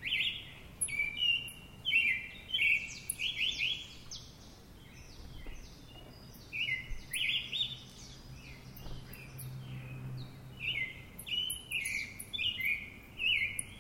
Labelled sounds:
Black-billed Thrush (Turdus ignobilis)
- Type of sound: dawn song